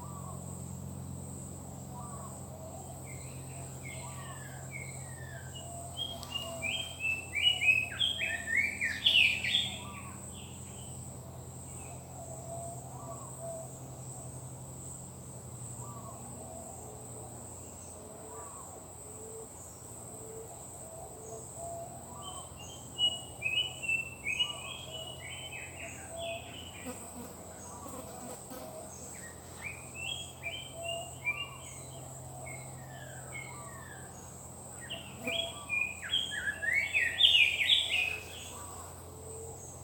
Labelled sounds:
Grey Whistler (Pachycephala simplex)
- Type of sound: song